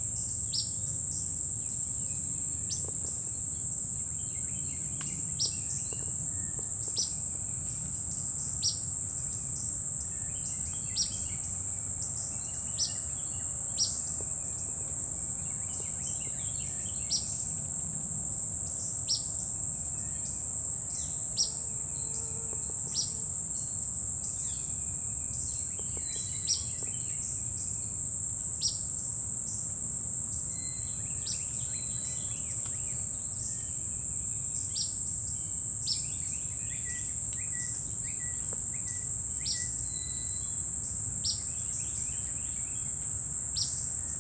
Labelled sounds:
Yellow-bellied Flycatcher (Empidonax flaviventris)
- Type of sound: call